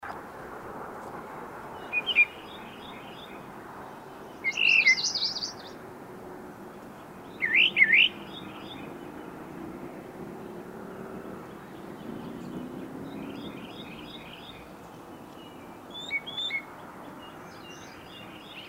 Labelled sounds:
Northern Mockingbird (Mimus polyglottos)
- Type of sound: song
- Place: Sugarbush Dr, Holiday, Pasco, Florida, United States
- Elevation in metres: 0
- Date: 2013-04-04 11:00